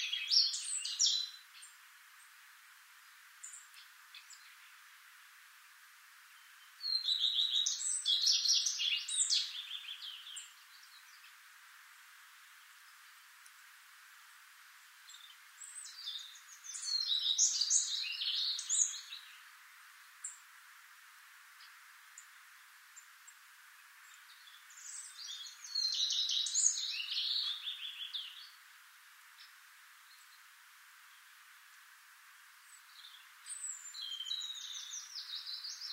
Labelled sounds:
Common Redstart (Phoenicurus phoenicurus)
- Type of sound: song